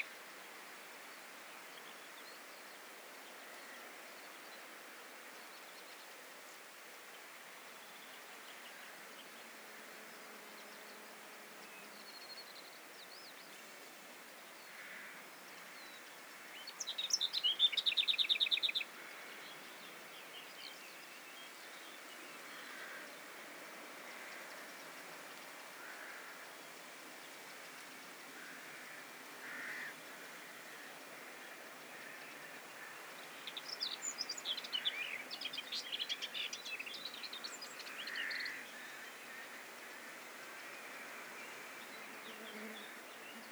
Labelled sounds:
Lesser Whitethroat (Curruca curruca)